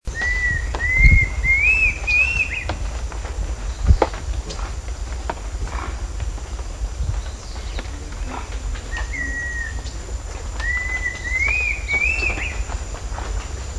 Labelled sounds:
Cinnamon Attila (Attila cinnamomeus)
- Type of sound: song
- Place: Mato Grosso; Rio Cristalino, near Cristalino Jungle Lodge, canopy tower, Brazil
- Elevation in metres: 240
- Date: 1996-11-12 07:00